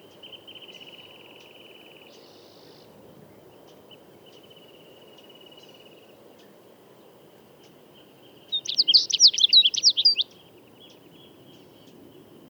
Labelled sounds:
Bell's Sparrow (Artemisiospiza belli)
- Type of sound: song